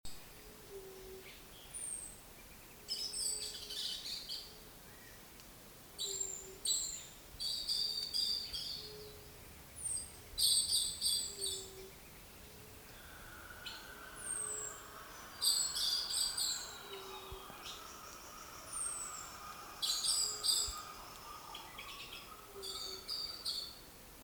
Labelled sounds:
Blacksmith Thrush (Turdus subalaris)
- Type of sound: song
- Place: Atibaia, SP, Brazil
- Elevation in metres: 800
- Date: 2013-09-09 10:00